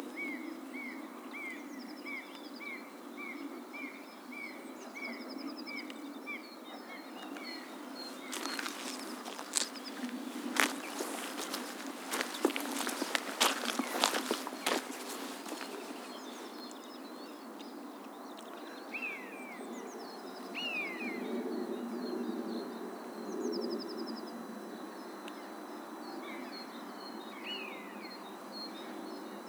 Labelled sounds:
Common Buzzard (Buteo buteo)
- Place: Maastricht, Maastricht, Limburg, Netherlands
- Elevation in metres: 60
- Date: 2023-04-20 15:00